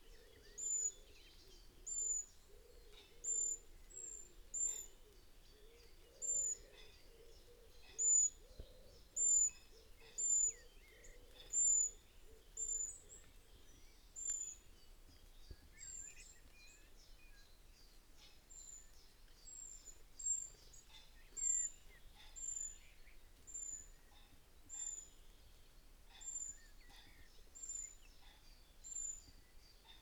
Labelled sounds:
Eurasian Treecreeper (Certhia familiaris)
- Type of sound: call